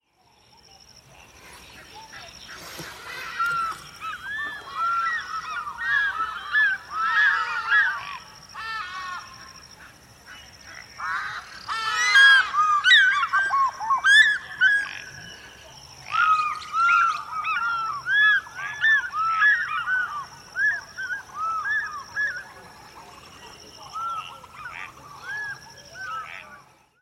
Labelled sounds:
African Fish Eagle (Haliaeetus vocifer)
- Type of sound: call
- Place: Karagita, Nakuru County, Kenya
- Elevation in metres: 1900
- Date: 2016-07-23 15:30
- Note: Two couple resident in this part of Lake Naivasha